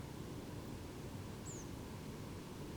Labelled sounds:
Olive-backed Pipit (Anthus hodgsoni)